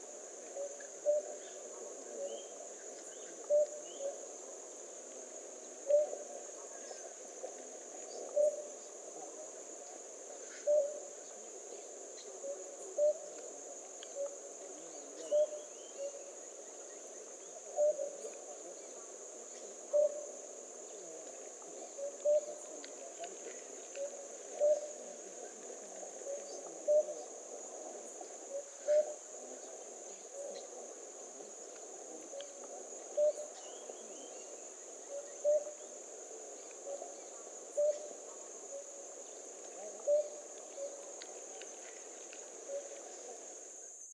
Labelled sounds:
Yellow-billed Barbet (Trachyphonus purpuratus)
- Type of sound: song